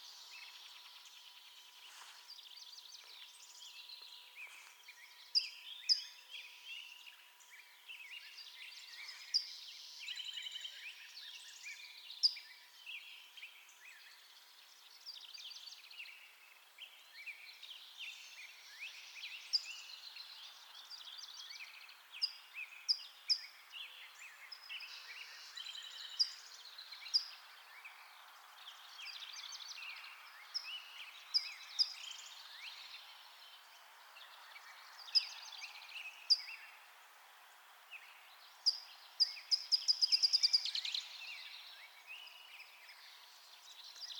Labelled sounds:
California Towhee (Melozone crissalis)